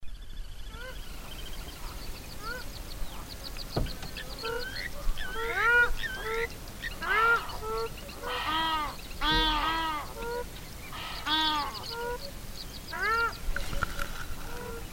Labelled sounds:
Little Grebe (Tachybaptus ruficollis)
- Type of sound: call
- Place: Camdeboo National Park (near Graaff-Reinet), Eastern Cape, South Africa
- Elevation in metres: 1000
- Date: 2014-08-23 12:00